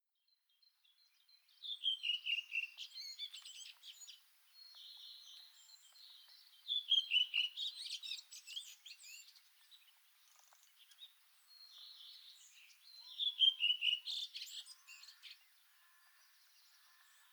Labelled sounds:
Redwing (Turdus iliacus)
- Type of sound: song
- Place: Oosterend Terschelling, Terschelling, Friesland, Netherlands
- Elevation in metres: 0
- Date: 2017-05-13 08:10